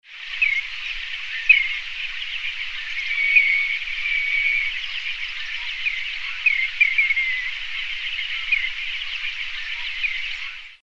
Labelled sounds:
Tawny-throated Dotterel (Oreopholus ruficollis)
- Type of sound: call
- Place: Tapalque, Buenos Aires, Argentina
- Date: 2004-08-14